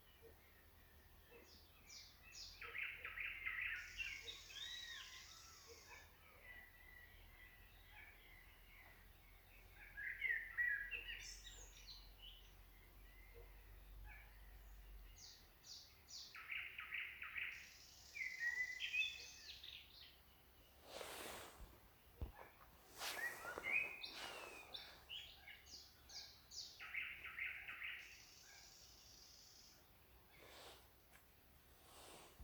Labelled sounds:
Little Crake (Zapornia parva)
- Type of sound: song